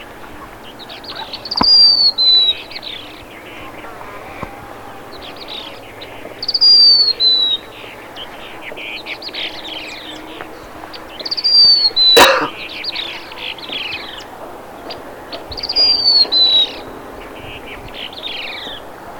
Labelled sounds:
Streaked Laughingthrush (Trochalopteron lineatum)
- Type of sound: song
- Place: Khare Village, Nepal
- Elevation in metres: 1850
- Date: 1999-03-14